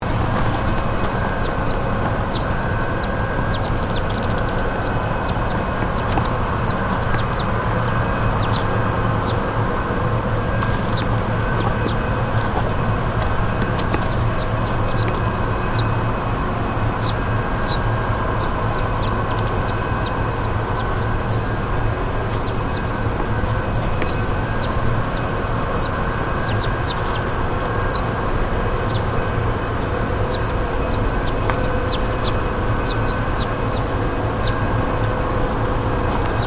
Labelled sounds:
Alpine Pipit (Anthus gutturalis)
- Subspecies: wollastoni
- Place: Grasberg, Freeport, Snow Mts, Papua, Indonesia
- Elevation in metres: 4100
- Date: 2000-08-05 08:50